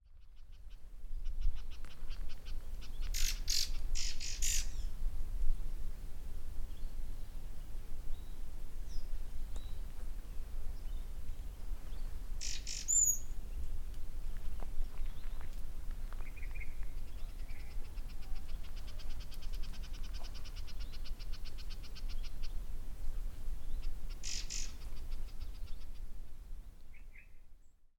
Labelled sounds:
Yemen Thrush (Turdus menachensis)
- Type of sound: call
- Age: adult
- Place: Al Soudah Waterfall, Saudi Arabia
- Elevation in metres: 2600
- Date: 2022-04-06 06:00
- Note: Calls of two birds soon after dawn. Source of agitated tekking at 0:02 and from 0:18 onwards is uncertain; possibly Yemen Warbler but not seen